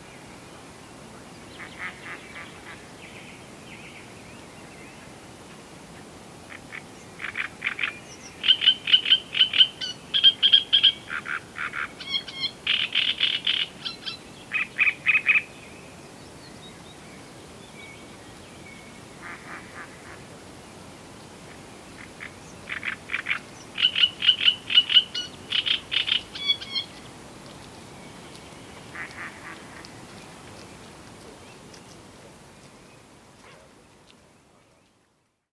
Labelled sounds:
Great Reed Warbler (Acrocephalus arundinaceus)
- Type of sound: song